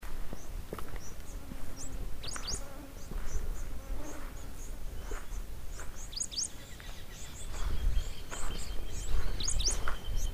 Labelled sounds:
Pampa Finch (Embernagra platensis)
- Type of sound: song
- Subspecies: olivascens
- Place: Argentina Aeropuerto de Villa Reynolds, Mercedes, San Luis, Argentina
- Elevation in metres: 200
- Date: 2012-02-08